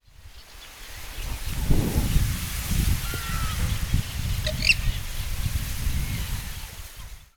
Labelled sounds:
Western Swamphen (Porphyrio porphyrio)
- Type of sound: call
- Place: Marjal dels Moros (Sagunt), Valencia, Comunidad Valenciana, Spain
- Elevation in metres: 0
- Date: 2020-06-11 11:07
- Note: Grabado en una zona inundada con isletas de carrizal y Tamarix